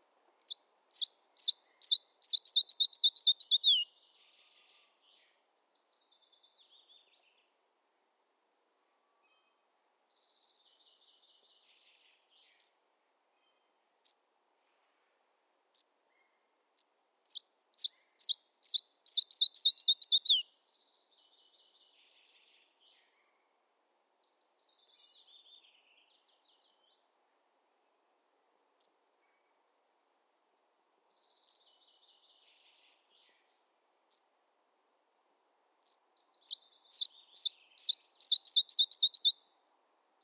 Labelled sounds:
Red-breasted Flycatcher (Ficedula parva)
- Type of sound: song